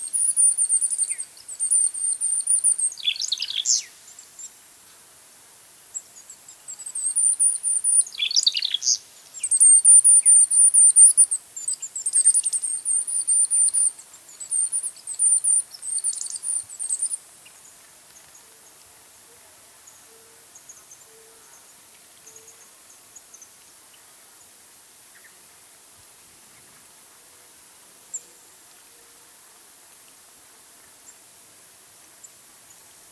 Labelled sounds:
Mexican Chickadee (Poecile sclateri)
- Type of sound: song